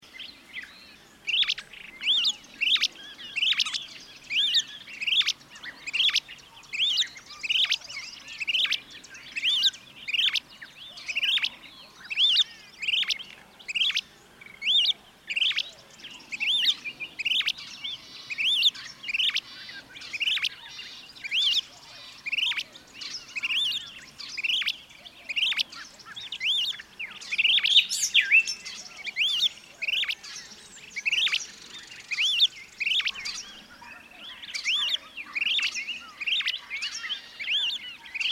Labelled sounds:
Pileated Flycatcher (Xenotriccus mexicanus)
- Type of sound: call, song
- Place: Monte Alban, Oaxaca, Mexico
- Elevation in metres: 1900
- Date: 2012-04-03 07:00
- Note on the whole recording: natural vocalization; song from a single bird perched most of the way up a large bush at the edge of dense thorn forest. I suspect that this is dawn song for this species, even though this bird wasn't giving it at dawn. One series of calls at the end of the cut